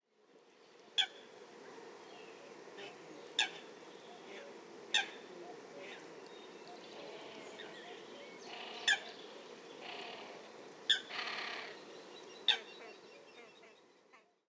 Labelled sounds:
Eurasian Coot (Fulica atra)
- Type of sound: call
- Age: adult
- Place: Arrondissement de Nantes (near Saint-Aignan-Grandlieu), Loire-Atlantique, Pays de la Loire, Pierre Aiguë, France
- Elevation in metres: 0
- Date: 2022-04-20 20:54